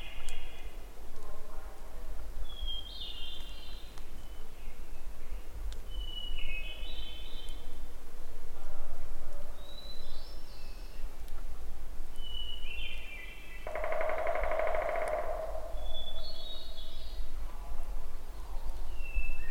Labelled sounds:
American Three-toed Woodpecker (Picoides dorsalis)
- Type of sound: drumming